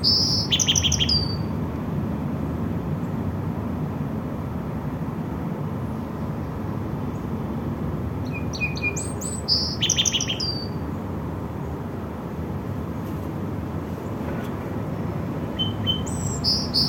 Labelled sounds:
Song Sparrow (Melospiza melodia)
- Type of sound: song